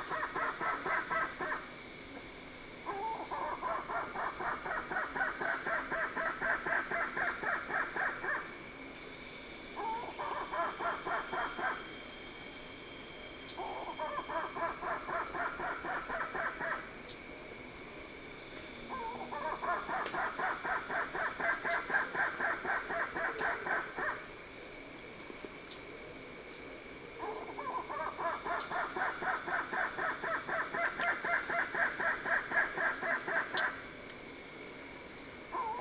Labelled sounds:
Invisible Rail (Habroptila wallacii)
- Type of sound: song